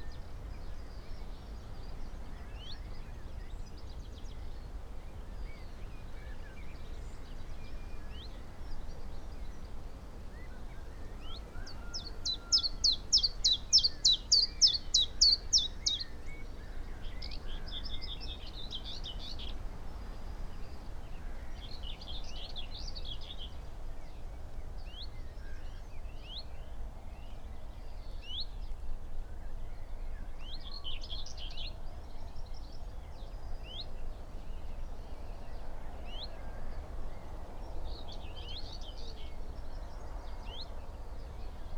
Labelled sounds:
Common Chiffchaff (Phylloscopus collybita)